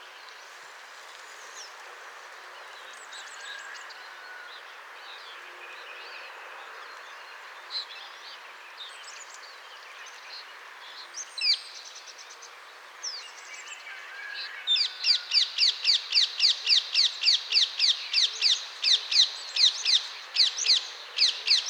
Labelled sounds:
Water Pipit (Anthus spinoletta)
- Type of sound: flight call